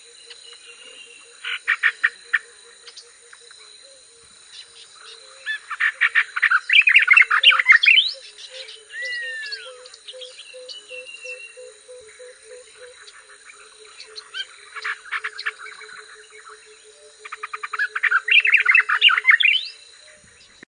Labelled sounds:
Little Greenbul (Eurillas virens)
- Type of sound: song